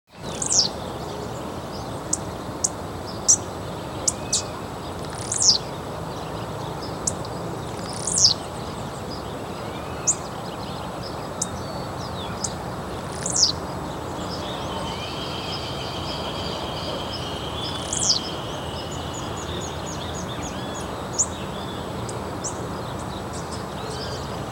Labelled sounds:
Blue-black Grassquit (Volatinia jacarina)
- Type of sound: call, song
- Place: near Arroio Santa Bárbara - Pelotas, Rio Grande do Sul, Brazil
- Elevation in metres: 0
- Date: 2006-11-07 07:48